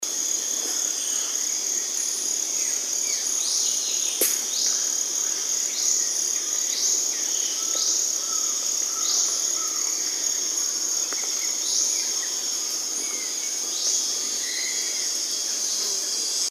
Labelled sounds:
White-winged Shrike-Tanager (Lanio versicolor)
- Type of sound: call
- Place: Bacia 157, Santarém, PA, Brazil
- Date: 2011-02-02 08:15